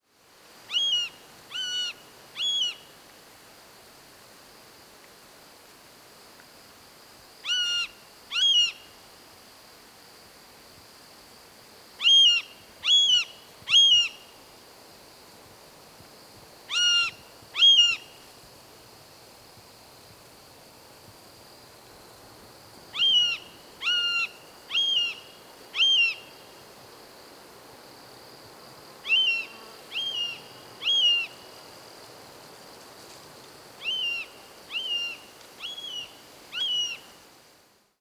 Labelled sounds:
Common Buzzard (Buteo buteo)
- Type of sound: begging call
- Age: juvenile
- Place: Marnaves, Tarn, Occitanie, France
- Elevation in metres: 440
- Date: 2017-07-23 14:15
- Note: 250Hz, 6dB)